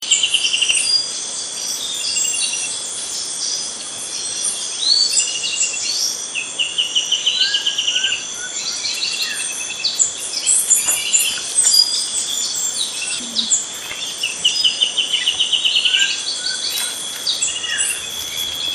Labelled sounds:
Pygmy Antwren (Myrmotherula brachyura)
- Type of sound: song
- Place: Presidente Figueiredo, Amazonas, Brazil
- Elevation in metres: 150
- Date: 2019-07-02 16:19
- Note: Bando misto em estrato médio e alto de floresta alta. Várias espécies vocalizando no primeiro plano. Mixed flock in medium and high stratum of high forest. Several species vocalizing in the foreground